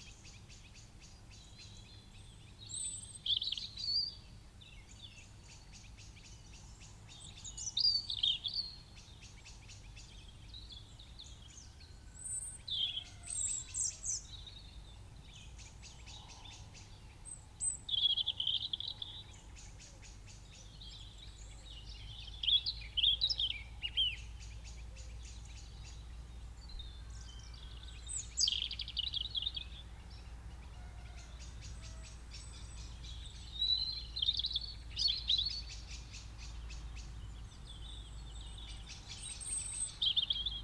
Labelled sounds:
European Robin (Erithacus rubecula)